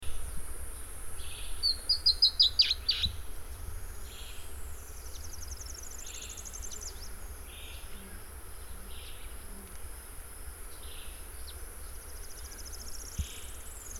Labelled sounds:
Bertoni's Antbird (Drymophila rubricollis)
- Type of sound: song
- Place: Forestal Belga (Cruce Caballero), San Pedro, Misiones, Argentina
- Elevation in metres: 420
- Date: 2019-10-11 10:00
- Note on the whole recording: BLL515-16 "AVES ARGENTINAS/AOP Inventario Fauna"